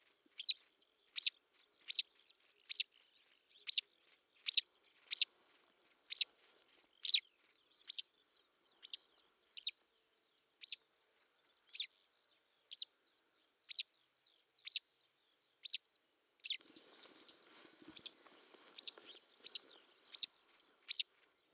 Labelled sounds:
Citrine Wagtail (Motacilla citreola)
- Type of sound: alarm call, call, flight call
- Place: Kabansky District, Buryatiya Republits, Russian Federation
- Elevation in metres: 460
- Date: 2019-06-23 05:00